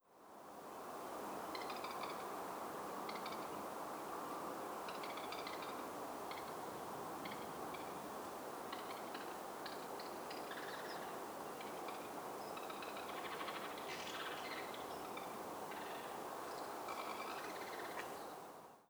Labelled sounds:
Black Redstart (Phoenicurus ochruros)
- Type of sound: call
- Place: Villablino, León, Castilla y León, Spain
- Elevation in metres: 1000
- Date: 2023-03-05 08:00